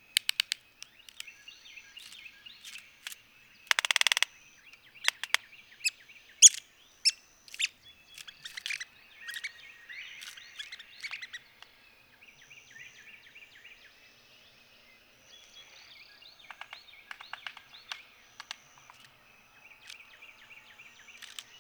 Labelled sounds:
Red-cockaded Woodpecker (Leuconotopicus borealis)
- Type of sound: call, drumming
- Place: Three Lakes WMA, Prairie Lakes Unit, Osceola Co., Florida, United States
- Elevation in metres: 20
- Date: 2012-05-21 06:40
- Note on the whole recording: natural vocalizations; calls and some quiet drumming from a lone male bird in pine-palmetto savannah